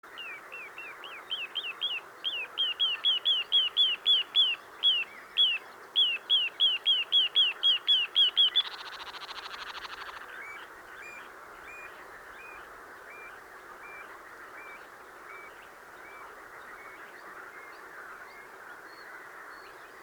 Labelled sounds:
Little Ringed Plover (Charadrius dubius)
- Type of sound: call, song
- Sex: male
- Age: adult
- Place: Mariinsko-Posadskiy rayon, Chuvashia, Russian Federation
- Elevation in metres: 50
- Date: 2023-05-16 23:30